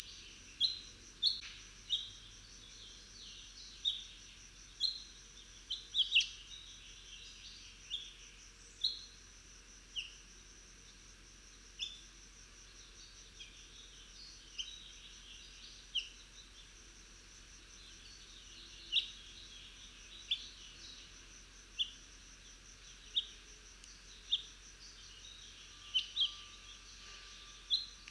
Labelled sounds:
House Finch (Haemorhous mexicanus)
- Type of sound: call
- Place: Miguel Hidalgo (near Ciudad de México), Ciudad de México, Mexico
- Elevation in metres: 2300
- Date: 2022-04-07 07:30